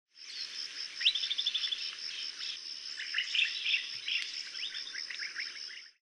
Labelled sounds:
Scaly-breasted Bulbul (Ixodia squamata)
- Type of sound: call
- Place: Danum Valley, Sabah, Borneo, Malaysia
- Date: 2017-02-17 06:30
- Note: There were at least 10 Scaly-breasted Bulbuls in a small fruiting tree, part of a feeding frenzy with at least 8 bulbul species visting the tree